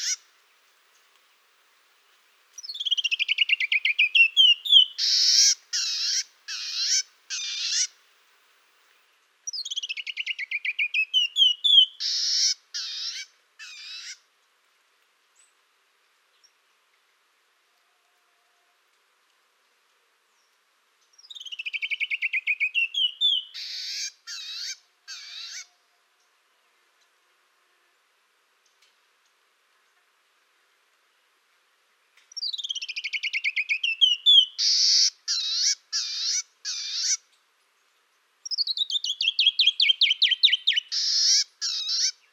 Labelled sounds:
Canyon Wren (Catherpes mexicanus)